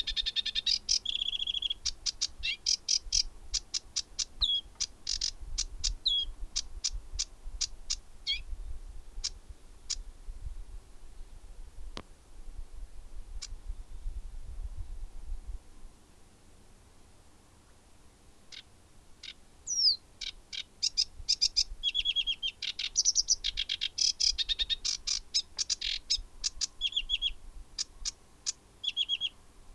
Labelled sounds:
Sedge Warbler (Acrocephalus schoenobaenus)